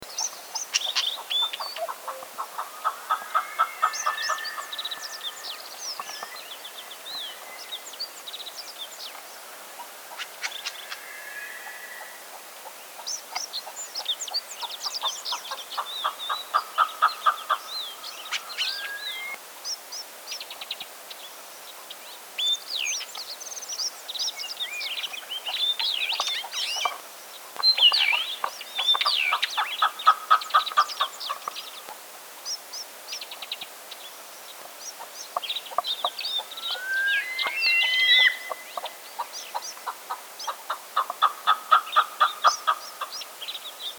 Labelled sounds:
Chukar Partridge (Alectoris chukar)
- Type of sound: call
- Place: Baga Bogt, Baruunbayan-Ulaan, Övörkhangai, Mongolia
- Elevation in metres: 2450
- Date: 2017-05-27 07:07